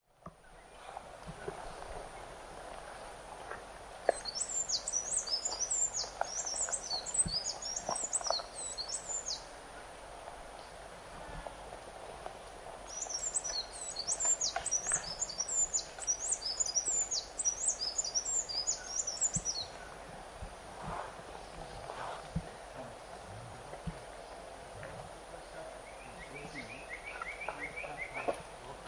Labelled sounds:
Crimson-backed Sunbird (Leptocoma minima)
- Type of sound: song
- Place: Perumthodu Forest Station, India
- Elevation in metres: 20
- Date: 2016-01-03 09:30